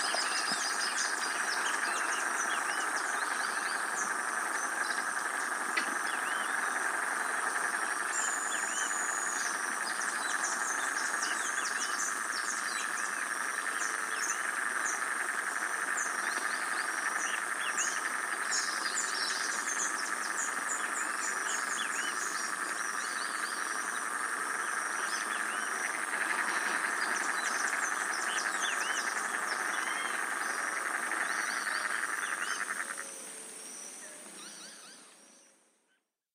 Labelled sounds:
Greater Ani (Crotophaga major)
- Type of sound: call
- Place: Reserva Ecológica de Guapi Açu (REGUA), RJ, Brazil
- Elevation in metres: 30
- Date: 2015-10-22 17:00